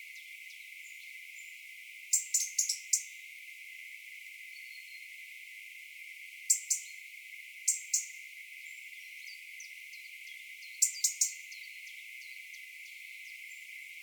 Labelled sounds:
European Robin (Erithacus rubecula)
- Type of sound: alarm call